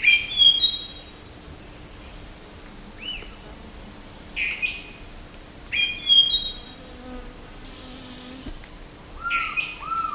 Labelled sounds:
Lawrence's Thrush (Turdus lawrencii)